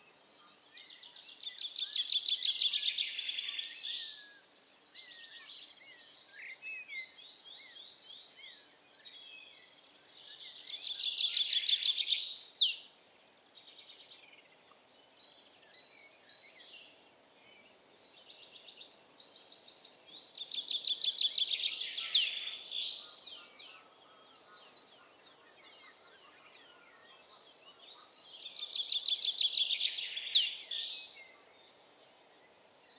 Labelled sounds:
Tree Pipit (Anthus trivialis)
- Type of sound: song
- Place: Kalmthout, Antwerpen, Vlaanderen, Belgium
- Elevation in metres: 20
- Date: 2020-04-24 00:00